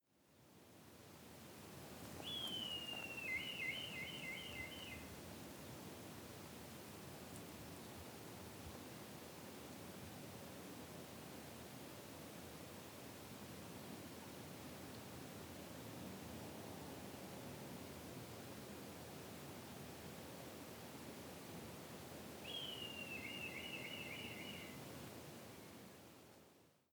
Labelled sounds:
Red Kite (Milvus milvus)
- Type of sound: call
- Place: Enzkreis (near Mühlacker), Karlsruhe, Baden-Württemberg, Germany
- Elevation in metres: 320
- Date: 2018-10-01 17:45